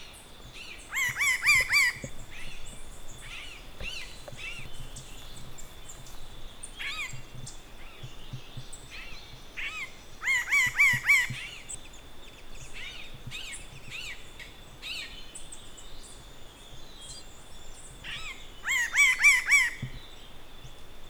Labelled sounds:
Southern Mountain Cacique (Cacicus chrysonotus)
- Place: Cali, Valle del Cauca, Colombia
- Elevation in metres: 2200
- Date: 2019-01-04 09:00